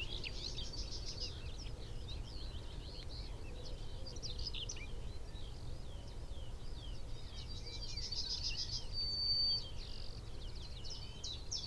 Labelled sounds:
Common Chiffchaff (Phylloscopus collybita)